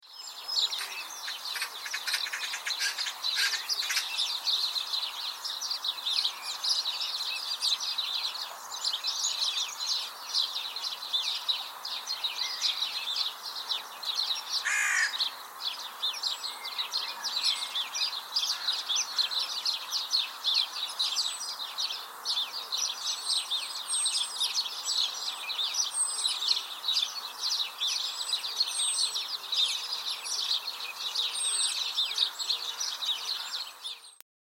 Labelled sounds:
House Sparrow (Passer domesticus)
- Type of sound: call
- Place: Handschuhsheimer Feld, (near Heidelberg), Baden-Württemberg, Germany
- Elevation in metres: 110
- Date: 2021-04-05 10:52